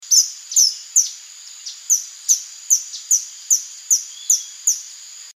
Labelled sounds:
Black-headed Tody-Flycatcher (Todirostrum nigriceps)
- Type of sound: song
- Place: Rio Barragan, Barinitas, Venezuela
- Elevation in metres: 460
- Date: 2009-02-15